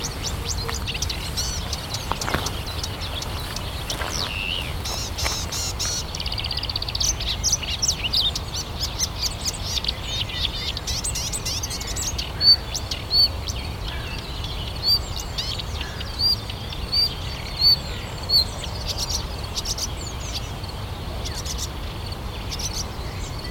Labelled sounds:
Marsh Warbler (Acrocephalus palustris)
- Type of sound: song
- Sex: male
- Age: adult
- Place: Frauenfeld, Frauenfeld, Thurgau, Switzerland
- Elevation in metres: 400
- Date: 2019-06-01 08:07
- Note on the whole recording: Brutvogel, Reviergesang